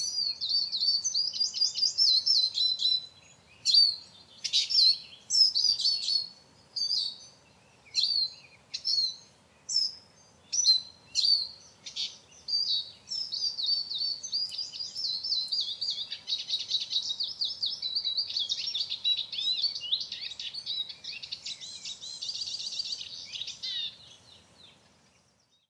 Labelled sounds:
Eurasian Siskin (Spinus spinus)
- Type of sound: song